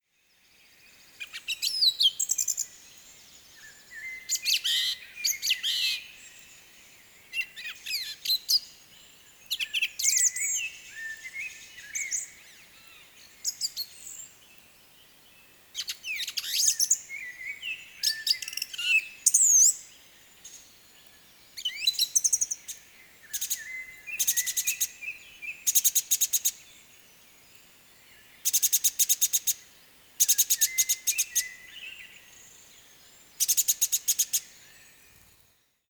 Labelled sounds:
Song Thrush (Turdus philomelos)
- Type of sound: call, song, subsong
- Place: Gmina Dubeninki (near Czarnowo Średnie), gołdapski, Warmińsko-Mazurskie, Poland
- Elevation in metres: 190
- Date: 2020-05-14 04:00
- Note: Mixed temperate forest. Autonomous recorder (AudioMoth)